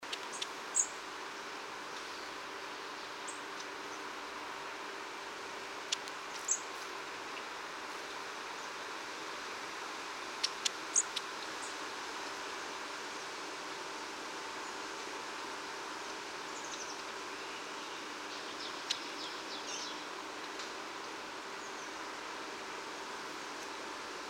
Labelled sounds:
Long-tailed Tit (Aegithalos caudatus)
- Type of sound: call
- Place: Esparreguera, riu Llobregat, Catalonia, Spain
- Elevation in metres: 70
- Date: 2017-09-02 09:00